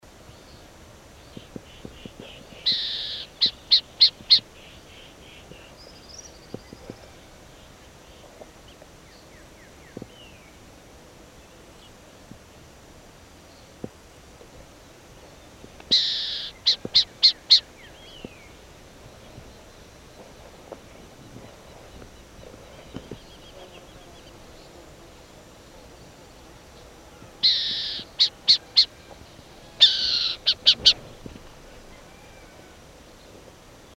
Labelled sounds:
Burrowing Owl (Athene cunicularia)
- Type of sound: call
- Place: Playón Rio Orteguaza - Vereda Canelos, Colombia
- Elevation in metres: 240
- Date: 2021-12-16 08:30